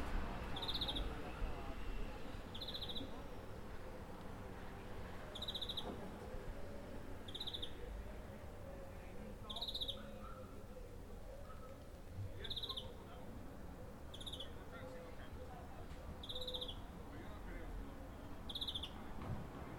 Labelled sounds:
European Greenfinch (Chloris chloris)
- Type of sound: call